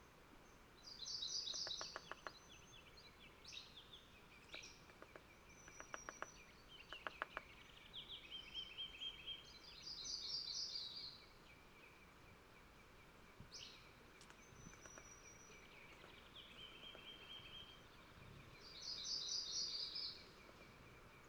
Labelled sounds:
Red-breasted Sapsucker (Sphyrapicus ruber)
- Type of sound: call